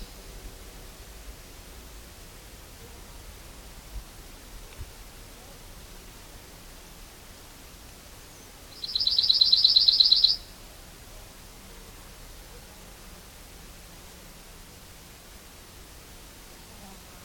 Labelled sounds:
Cirl Bunting (Emberiza cirlus)
- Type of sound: song